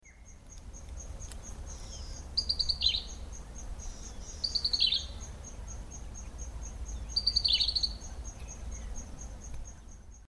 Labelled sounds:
Bar-throated Apalis (Apalis thoracica)
- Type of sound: call
- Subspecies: rhodesiae
- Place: Gosho Park, Marondera, Zimbabwe
- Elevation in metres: 1650
- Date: 2010-11-14 13:30